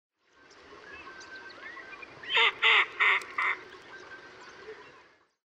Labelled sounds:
Red-billed Teal (Anas erythrorhyncha)